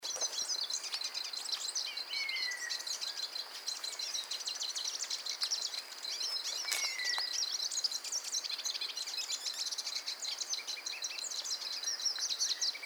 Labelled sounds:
Olivaceous Siskin (Spinus olivaceus)
- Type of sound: song
- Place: Alto Sacramento, Old Coroico Rd. La Paz dept., Bolivia
- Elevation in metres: 2600
- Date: 2013-09-20 13:30
- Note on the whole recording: Natural song from an unseen bird (behind roadside vegetation) that was later confirmed to be this species. Perched approximately 10m up in subtropical humid second growth. Notice extensive mimicry